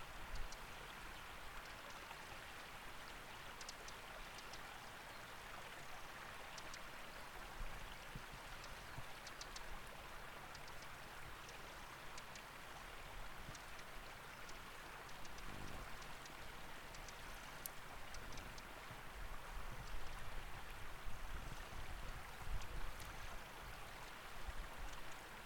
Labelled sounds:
Eurasian Wren (Troglodytes troglodytes)